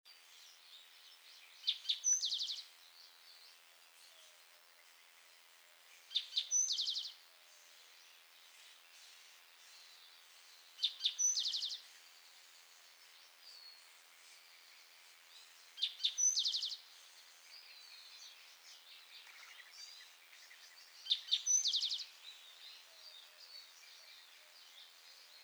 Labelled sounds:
Spotted Towhee (Pipilo maculatus)
- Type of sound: song
- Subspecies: montanus
- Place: Portal, Arizona, United States
- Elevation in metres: 1400
- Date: 2011-07-01 06:29